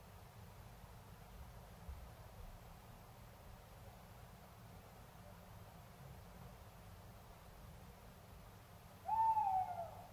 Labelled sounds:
Tawny Owl (Strix aluco)
- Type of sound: song